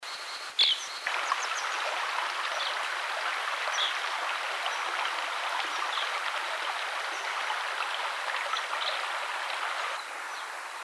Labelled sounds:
Dusky Crag Martin (Ptyonoprogne concolor)
- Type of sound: flight call
- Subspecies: concolor
- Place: Melghat Tiger Reserve, Maharashtra, India
- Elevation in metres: 650
- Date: 2014-01-24 13:12
- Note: Feeding over a river. One loud vocalisation at the very beginning followed by several much quieter calls (since the bird was further away)